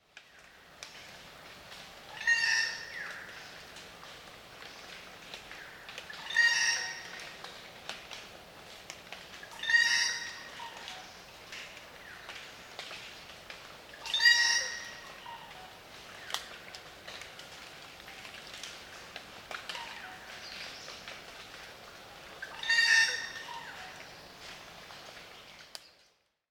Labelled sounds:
Rufous Treepie (Dendrocitta vagabunda)
- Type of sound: song
- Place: Bardia National Park, Bheri, Mid-Western Region, Nepal
- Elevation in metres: 160
- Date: 2013-01-08 09:30